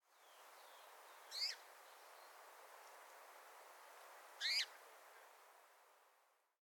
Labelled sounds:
Red-mantled Rosefinch (Carpodacus rhodochlamys)
- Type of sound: call
- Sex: male
- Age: adult
- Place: Balshoye Almatinskyi Ozera and further down to Almaty, Kazakhstan
- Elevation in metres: 2600
- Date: 2023-06-12 08:30